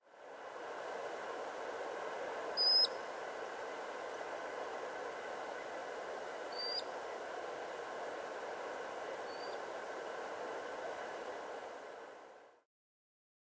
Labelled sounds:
Common Sandpiper (Actitis hypoleucos)
- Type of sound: nocturnal flight call
- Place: Landsort, Nynäshamn Municipality, Stockholms län, Sweden
- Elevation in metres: 10
- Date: 2021-05-12 01:00